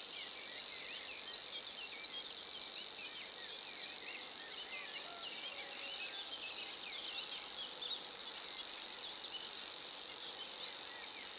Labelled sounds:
Savi's Warbler (Locustella luscinioides)